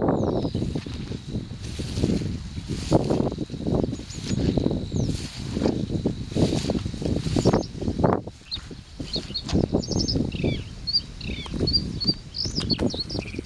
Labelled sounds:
Bluethroat (Luscinia svecica)